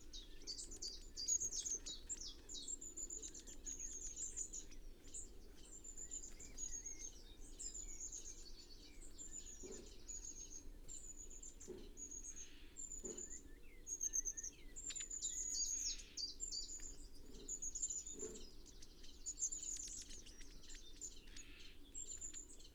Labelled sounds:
Common Chiffchaff (Phylloscopus collybita)
- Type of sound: song
- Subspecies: collybita
- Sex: male
- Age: adult
- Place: Ryedale District (near Helperthorpe), North Yorkshire, England, United Kingdom
- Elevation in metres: 80
- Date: 2023-05-29 06:05